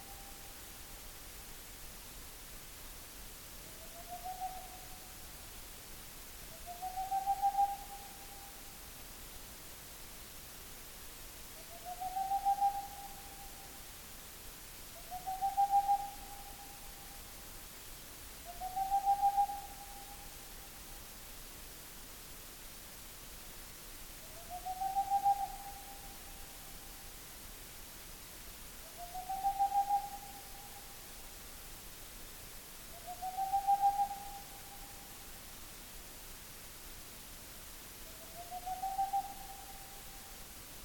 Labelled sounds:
Boreal Owl (Aegolius funereus)
- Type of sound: song